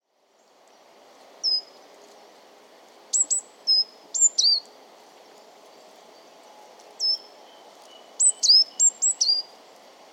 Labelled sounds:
Coal Tit (Periparus ater)
- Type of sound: call, subsong
- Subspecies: vieirae
- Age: adult, juvenile
- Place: As Gándaras, San Adrián de Vilariño, Cambados, Galicia, Spain
- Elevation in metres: 0
- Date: 2023-07-12 11:00
- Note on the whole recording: Contact calls of a group foraging between the twigs of a pine. At 1:05 subsong or beggin song similar to XC641267 or XC790962